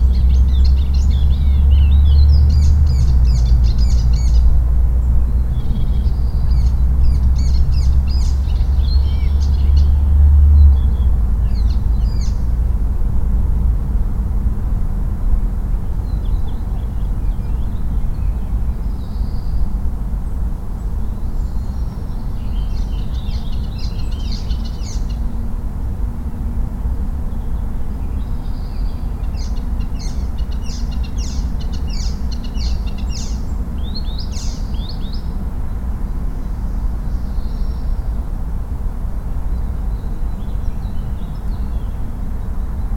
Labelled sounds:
Icterine Warbler (Hippolais icterina)
- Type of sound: song